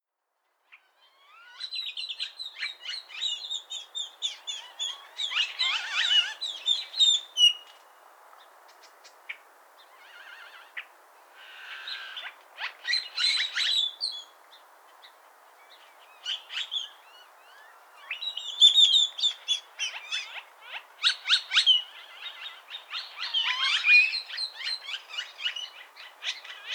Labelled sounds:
Great-tailed Grackle (Quiscalus mexicanus)
- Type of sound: call, song
- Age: adult
- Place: Laguna Lake, San Luis Obispo County, California, United States
- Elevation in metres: 40
- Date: 2020-02-21 15:55
- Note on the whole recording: Colony of birds in reeds at edge of lake as sun going down. Birds did not come out into view. Same colony as XC530996 . (Rode iXY stereo/cardiod mic, Rode Rec app, iphone 5s)